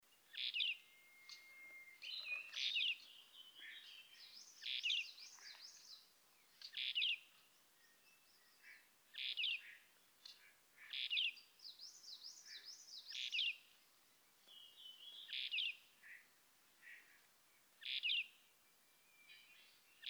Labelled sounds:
Brown Bullfinch (Pyrrhula nipalensis)
- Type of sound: call
- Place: 木鱼, Hubei Province Shen Nongjia NR, China
- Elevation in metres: 1400
- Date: 2023-05-12 06:40